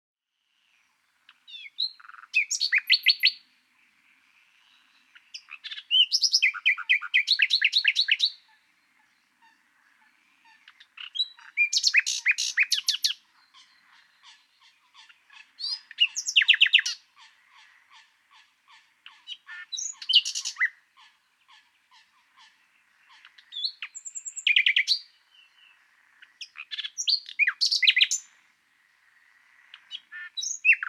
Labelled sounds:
Common Nightingale (Luscinia megarhynchos)
- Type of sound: song
- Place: Villars-les-Dombes, Ain, Rhône-Alpes, France
- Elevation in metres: 280
- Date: 2011-05-21